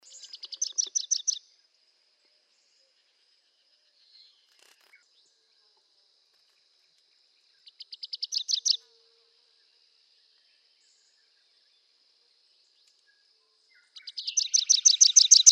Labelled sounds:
Rufous-capped Warbler (Basileuterus rufifrons)
- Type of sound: song
- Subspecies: caudatus
- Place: Road to Santa Rosa at km 243 on Hwy 16, Sonora, Mexico
- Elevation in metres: 800
- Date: 2018-07-29 08:11
- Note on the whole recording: 2nd of two recordings (the other is XC451136, natural), this one in response to playback of two of its own songs, gradually gaining strength after close, silent approach